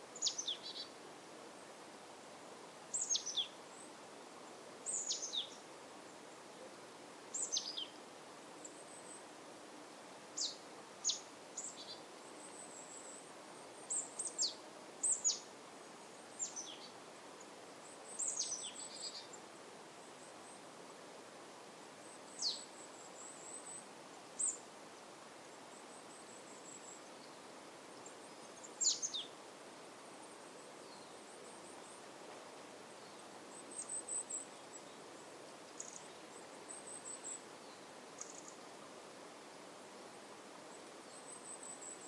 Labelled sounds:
Marsh Tit (Poecile palustris)